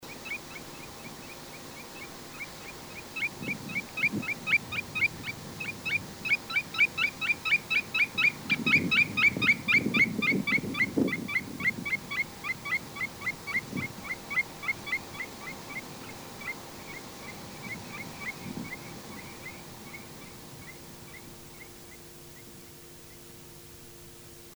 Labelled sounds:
Rufous-bellied Seedsnipe (Attagis gayi)
- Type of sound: flight call
- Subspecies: simonsi
- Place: Pasco: Pampa Pucacocha, Peru
- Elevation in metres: 4500
- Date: 1983-08-15